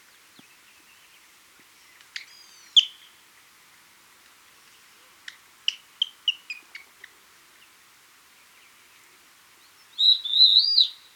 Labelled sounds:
Stripe-backed Antbird (Myrmorchilus strigilatus)
- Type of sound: song